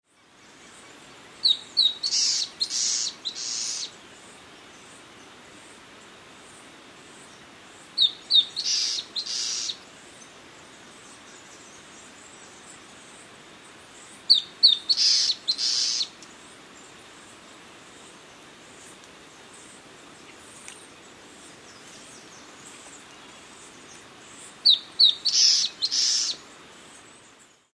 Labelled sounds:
Streak-headed Antbird (Drymophila striaticeps)
- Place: DCS Campoalegre - Carretera entrada San Vicente, Santa Rosa de Cabal, Risaralda, Colombia
- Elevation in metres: 2600
- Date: 2020-10-16 06:30